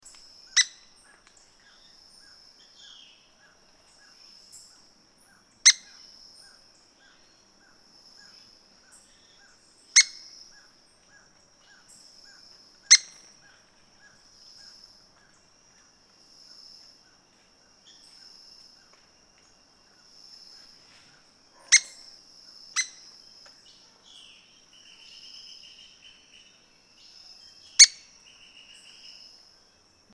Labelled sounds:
White-throated Spadebill (Platyrinchus mystaceus)
- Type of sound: call
- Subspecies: albogularis
- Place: Milpe, Pichincha, Ecuador
- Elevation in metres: 1200
- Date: 2012-08-25 17:50
- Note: natural vocalization; calls from a single bird moving low through dense undergrowth near the edge of older second-growth foothill forest